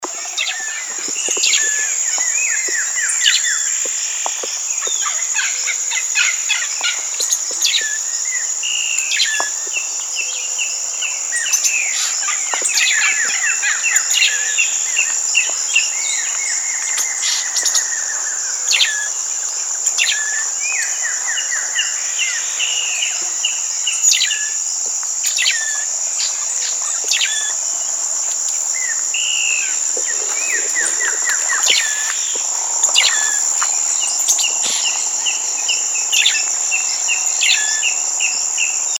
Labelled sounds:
Black-and-white Tanager (Conothraupis speculigera)
- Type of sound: song
- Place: Portillo, S of Iberia, Madre de Dios, Peru
- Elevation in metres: 300
- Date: 2011-11-19 08:15
- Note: Natural vocalizations from a male (probably the same as in XC91666, although there were other singing males in vicinity) in dense, flowering Guadua on flooded ground. In vicinity of a Sporophila flock